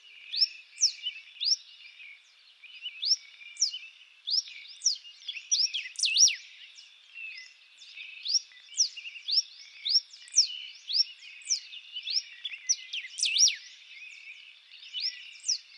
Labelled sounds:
Golden-billed Saltator (Saltator aurantiirostris)
- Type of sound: dawn song